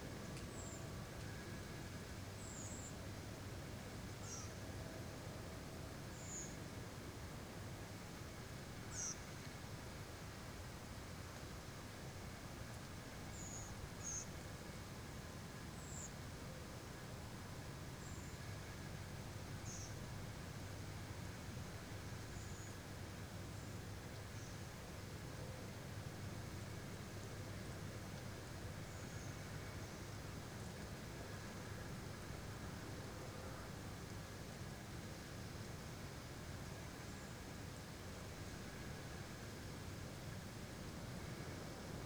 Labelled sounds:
Redwing (Turdus iliacus)